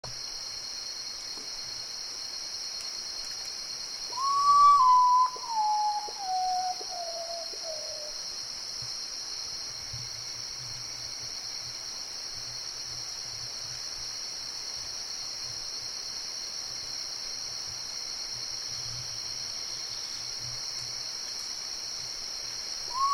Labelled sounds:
Common Potoo (Nyctibius griseus)
- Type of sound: song
- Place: Reserva Biológica do Aguaí, Nova Veneza, Santa Catarina, Santa Catarina, Brazil
- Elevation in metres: 320
- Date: 2013-11-18 01:00
- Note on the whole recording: Submontane forest / c. 7 m from the microphone